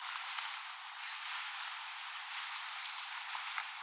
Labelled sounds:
Peg-billed Finch (Acanthidops bairdi)
- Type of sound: song
- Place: Sendero Los Quetzales, Chiriqui Province, Panama
- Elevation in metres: 2400
- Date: 2015-03-25 11:00
- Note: 1k Hi Pass filter, amplify to -1db Birds feeding in large stand of seeding bamboo